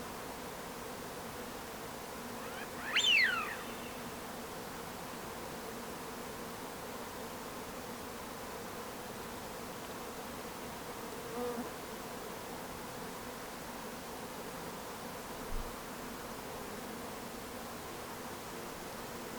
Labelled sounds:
Eurasian Wigeon (Mareca penelope)
- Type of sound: song